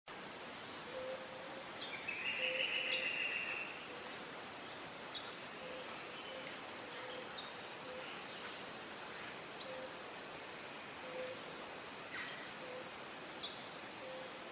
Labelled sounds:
Dusky Antbird (Cercomacroides tyrannina)
- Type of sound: song
- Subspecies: tyrannina
- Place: Hacienda La Clementina, Los Ríos, Ecuador
- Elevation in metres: 50
- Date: 2011-07-06 12:00